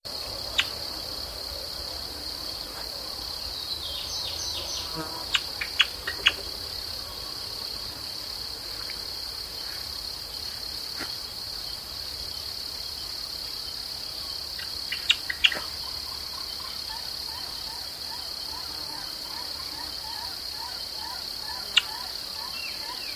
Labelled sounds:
Rusty-fronted Tody-Flycatcher (Poecilotriccus latirostris)
- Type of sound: call
- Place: Rosário Oeste, Mato Grosso, Brazil
- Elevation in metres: 200
- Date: 2013-11-25 07:00